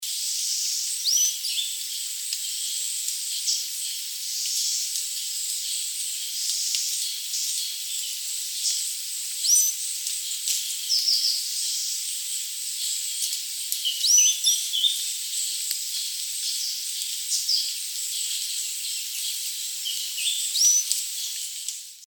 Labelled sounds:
Buff-throated Purpletuft (Iodopleura pipra)
- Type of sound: song
- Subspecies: pipra
- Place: Ubatuba. Rancho Pica Pau, Brazil
- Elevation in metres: 20
- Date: 2009-07-22 08:56
- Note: Single bird, high up in a bare tree. After playback